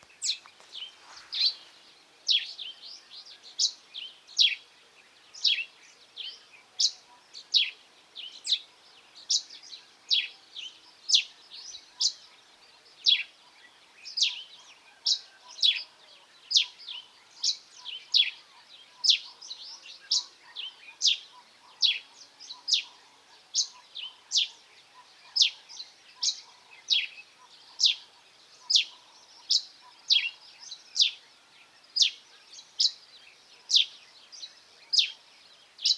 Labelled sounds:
Kenya Sparrow (Passer rufocinctus)
- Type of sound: call
- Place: Naro Moru River Lodge, Naro Moru, Laikipia, Kenya
- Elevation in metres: 2000
- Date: 2016-02-02 07:00
- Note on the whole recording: Natural vocalizations of Kenya Sparrow Recorded using Nokia Lumia 635 with Audio Recorder HiFi app; edited with Audacity: high-pass filter and volume amplification